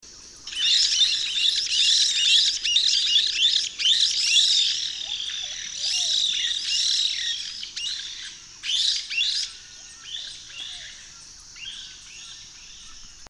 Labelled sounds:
Black-headed Parrot (Pionites melanocephalus)
- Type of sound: call
- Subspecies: pallidus
- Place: Ecuador Yasuní Research Station, Parque Nacional Yasuní, Orellana, Ecuador
- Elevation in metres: 250
- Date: 2011-01-06 08:00